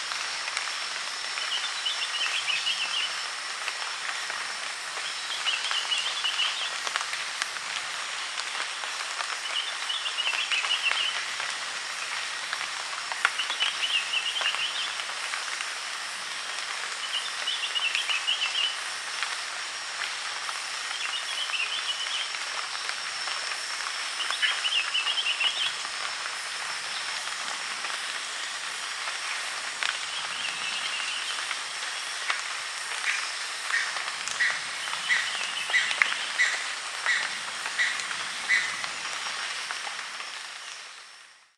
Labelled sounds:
Black-and-red Broadbill (Cymbirhynchus macrorhynchos)
- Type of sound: call